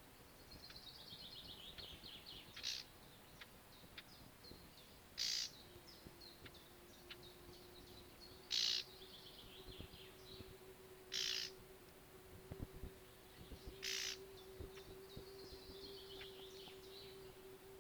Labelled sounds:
Blyth's Reed Warbler (Acrocephalus dumetorum)
- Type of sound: song